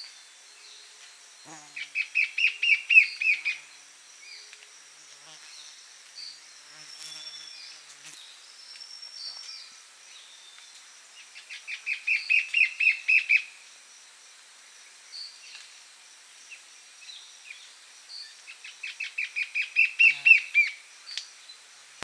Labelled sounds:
Silvery-flanked Antwren (Myrmotherula luctuosa)
- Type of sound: song